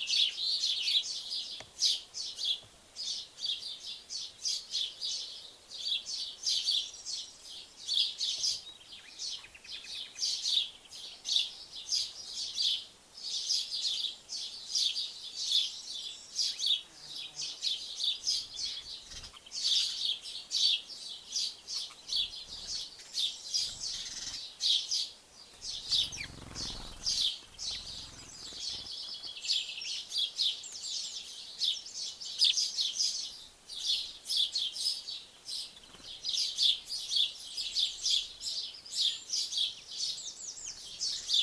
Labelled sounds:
House Sparrow (Passer domesticus)